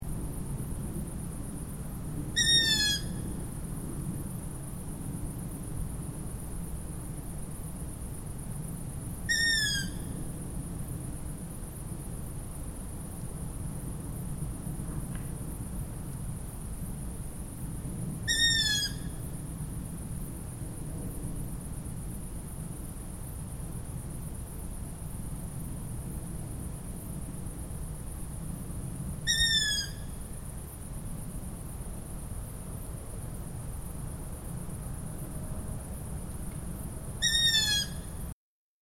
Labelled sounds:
Long-eared Owl (Asio otus)
- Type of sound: begging call
- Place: Dußlingen, Baden-Württemberg, Germany
- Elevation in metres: 420
- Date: 2011-08-16 22:00
- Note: young bird calling with adult bird near; august seems quite late to me for juveniles